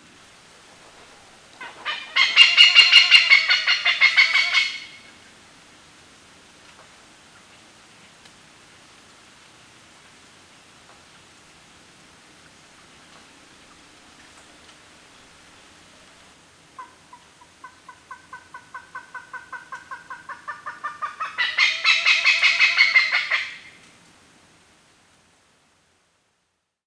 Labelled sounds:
Oriental Pied Hornbill (Anthracoceros albirostris)
- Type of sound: song